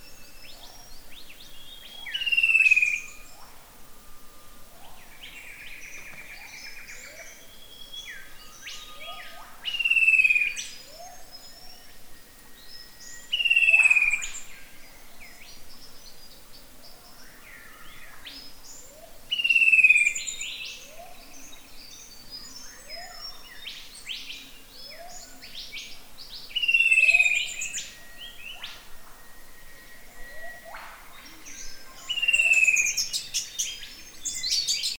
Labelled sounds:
Fan-tailed Cuckoo (Cacomantis flabelliformis)
- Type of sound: call